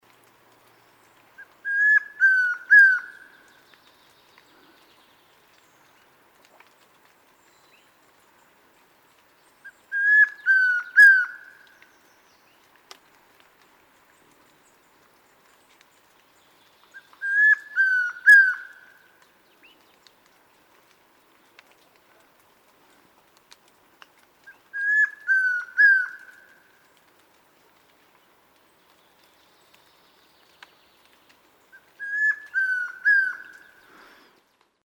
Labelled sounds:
Chestnut-crowned Antpitta (Grallaria ruficapilla)
- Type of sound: Song
- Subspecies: ruficapilla
- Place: Bogotá. Cerro Guadalupe, Colombia
- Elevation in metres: 3040
- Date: 2012-04-13 07:07
- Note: Montane forest. After whistled imitation